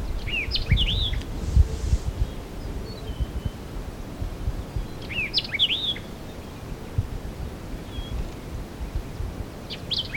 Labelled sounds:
White-eyed Vireo (Vireo griseus)
- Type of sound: song